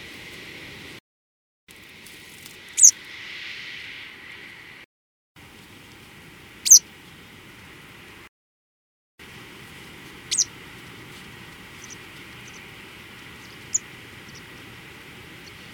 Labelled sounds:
Eastern Yellow Wagtail (Motacilla tschutschensis)